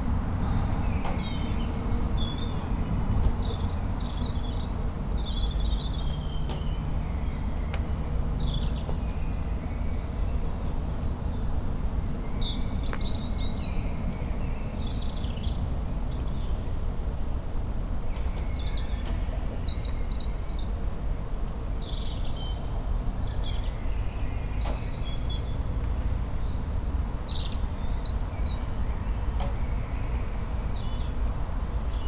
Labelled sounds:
European Robin (Erithacus rubecula)
- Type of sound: song